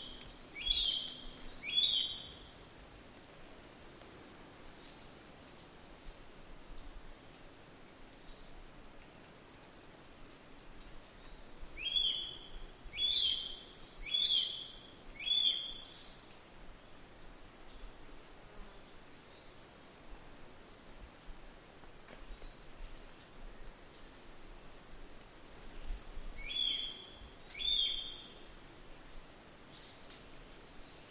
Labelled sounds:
Variable Goshawk (Accipiter hiogaster)
- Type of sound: call